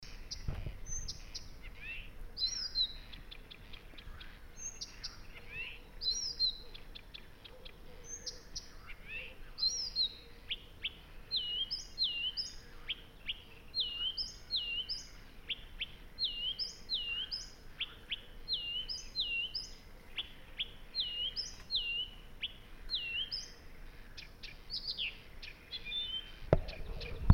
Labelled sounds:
Blyth's Reed Warbler (Acrocephalus dumetorum)
- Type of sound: song
- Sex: male
- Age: adult
- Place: Gmina Świątki (near Kalisty), Powiat olsztyński, Warmińsko-Mazurskie, Poland
- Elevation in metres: 80
- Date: 2023-06-09 00:30
- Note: Same bird as in XC808108